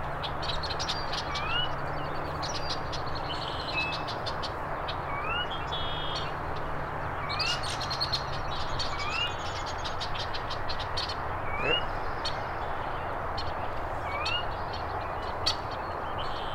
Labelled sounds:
Red-winged Blackbird (Agelaius phoeniceus)